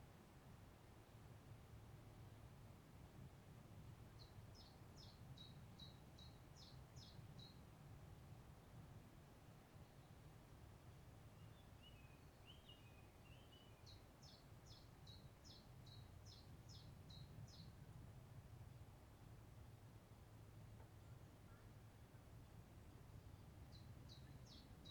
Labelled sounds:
Common Chiffchaff (Phylloscopus collybita)